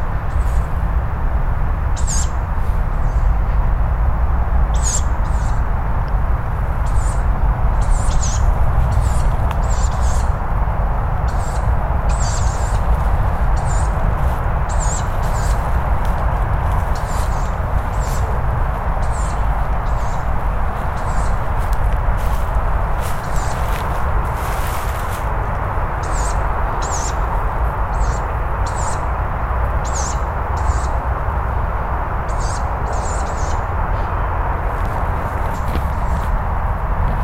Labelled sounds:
Tawny Owl (Strix aluco)
- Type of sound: call